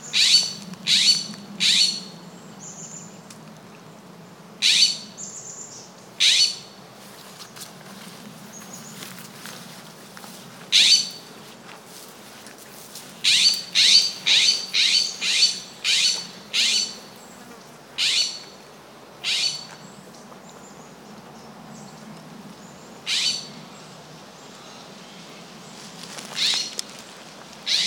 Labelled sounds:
California Scrub Jay (Aphelocoma californica)
- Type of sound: alarm call
- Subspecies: californica
- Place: Carmel-by-the-Sea, Monterey County, California, United States
- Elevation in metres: 40
- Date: 2017-09-08 10:00